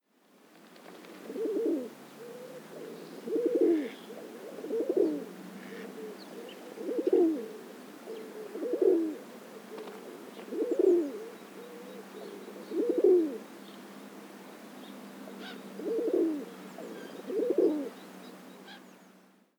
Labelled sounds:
Rock Dove (Columba livia)
- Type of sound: song
- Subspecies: domestica
- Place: Tychy, Tychy, śląskie, Poland
- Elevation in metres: 260
- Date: 2020-03-20 13:25
- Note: City park, high pass filter 200 Hz 48 dB, ZOOM H1n